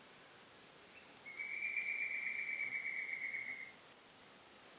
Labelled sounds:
Tapajos Fire-eye (Pyriglena similis)
- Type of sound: song
- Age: adult
- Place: Sinop, Cascalheiras - Mato Grosso, Brazil
- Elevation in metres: 340
- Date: 2022-09-18 8:06
- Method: in the hand